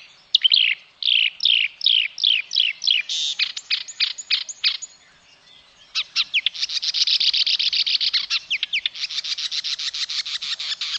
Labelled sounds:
Marsh Warbler (Acrocephalus palustris)
- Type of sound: song